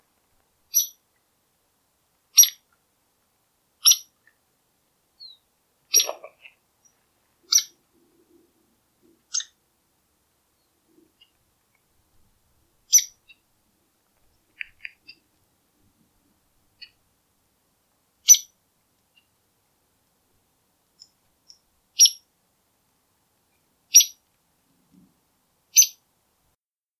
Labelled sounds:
Hairy Woodpecker (Leuconotopicus villosus)
- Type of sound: call
- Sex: male
- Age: adult
- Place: C- Canal Bishop, Inyo County, California, United States
- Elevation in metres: 1300
- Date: 2019-11-02 08:30